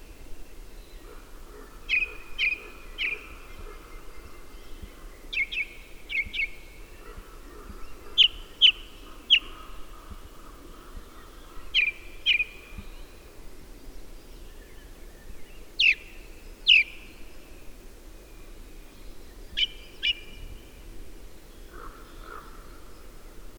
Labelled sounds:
Ring Ouzel (Turdus torquatus)
- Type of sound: song